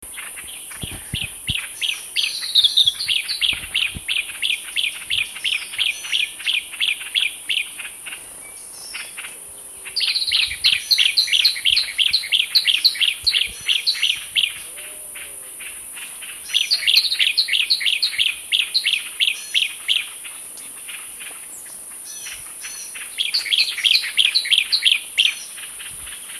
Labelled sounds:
Grey Apalis (Apalis cinerea)
- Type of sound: duet, song
- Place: Gwassi Hills, Kenya
- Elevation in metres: 2000
- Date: 2012-02-21 11:00